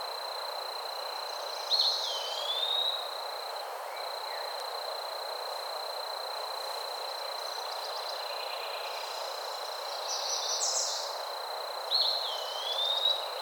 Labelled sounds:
Eastern Wood Pewee (Contopus virens)
- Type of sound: song